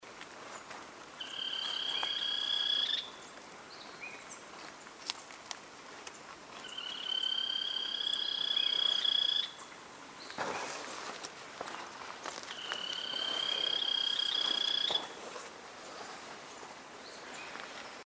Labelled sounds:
Spillmann's Tapaculo (Scytalopus spillmanni)
- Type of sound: call, song
- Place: Planada de las Diglossas, Colombia
- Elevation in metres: 2000
- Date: 2021-01-17 16:00